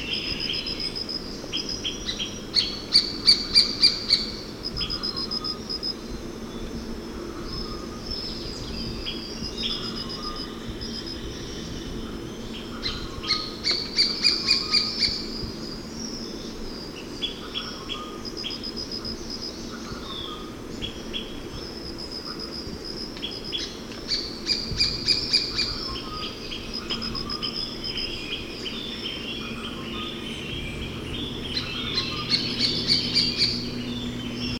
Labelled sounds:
Uniform Treehunter (Thripadectes ignobilis)
- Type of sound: song